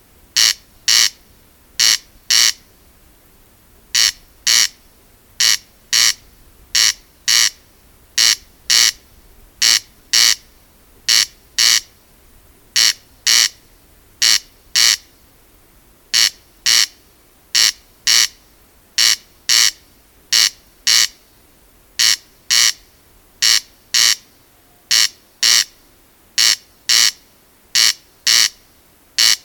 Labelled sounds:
Corn Crake (Crex crex)
- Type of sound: song